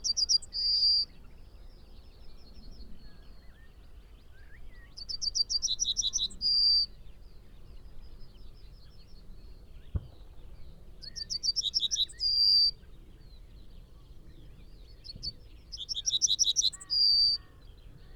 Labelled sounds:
Yellowhammer (Emberiza citrinella)
- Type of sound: song